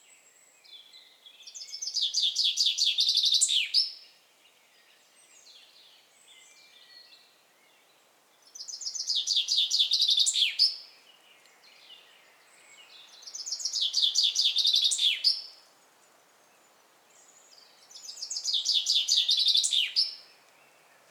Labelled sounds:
Common Chaffinch (Fringilla coelebs)